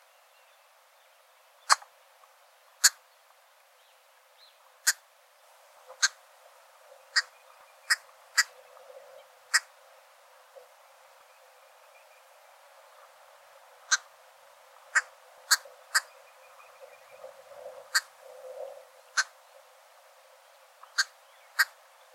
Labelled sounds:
Green Wood Hoopoe (Phoeniculus purpureus)
- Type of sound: call